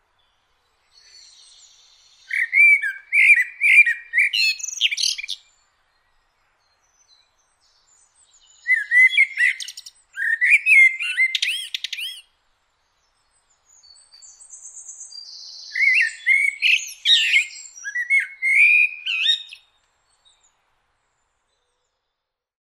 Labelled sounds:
Common Blackbird (Turdus merula)
- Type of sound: song